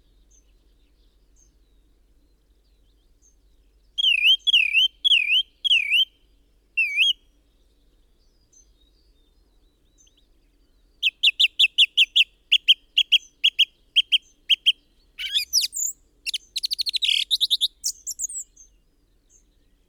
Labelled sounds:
Song Thrush (Turdus philomelos)
- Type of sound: song